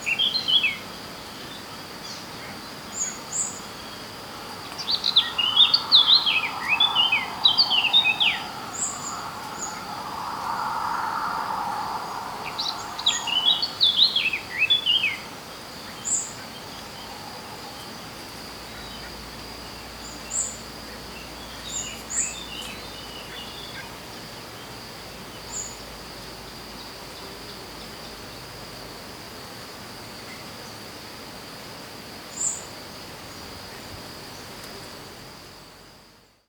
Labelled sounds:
Hawfinch (Coccothraustes coccothraustes)
- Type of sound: call